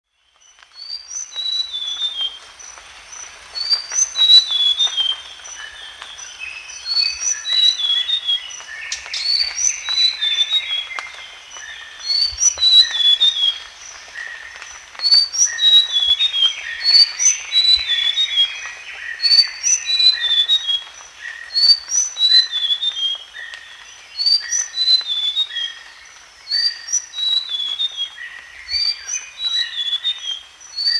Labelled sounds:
Grey-chested Jungle Flycatcher (Cyornis umbratilis)
- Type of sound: song
- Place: Danum Valley, Sabah, Borneo, Malaysia
- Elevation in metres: 240